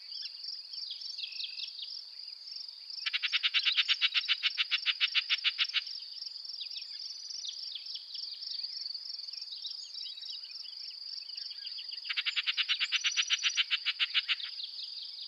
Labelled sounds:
Bullock's Oriole (Icterus bullockii)